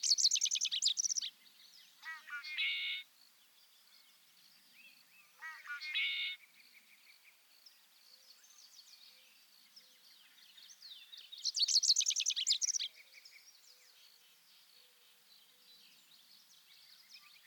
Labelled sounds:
Rufous-crowned Sparrow (Aimophila ruficeps)
- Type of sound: song